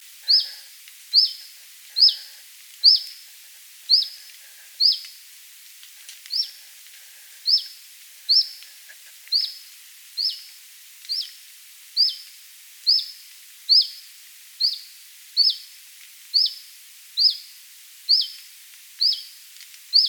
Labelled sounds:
Common Chiffchaff (Phylloscopus collybita)
- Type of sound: call
- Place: Garmisch-Partenkirchen (near Krün), Oberbayern, Bayern, Germany
- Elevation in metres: 1300
- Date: 2017-08-25 08:00
- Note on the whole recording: long series of sweeo-calls, in this area around the days of recording, normal and sweeo-calls could be heard, but the sweeo-call was much more common